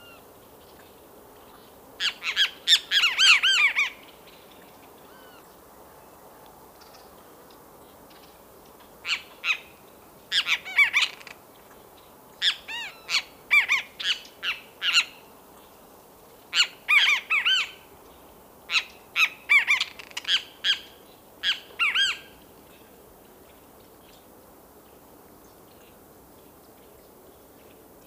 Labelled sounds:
Great Kiskadee (Pitangus sulphuratus)
- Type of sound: call